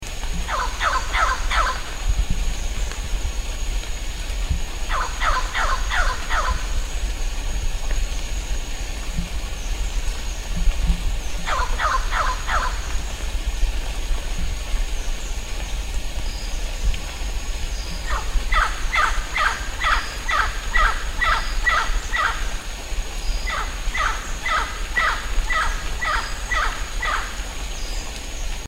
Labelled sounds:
Red-browed Amazon (Amazona rhodocorytha)
- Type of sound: song
- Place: Belmonte, Bahia, Brazil
- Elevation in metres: 20
- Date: 2011-10-27 06:30
- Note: FNJV 29729 - Acervo Casa da Floresta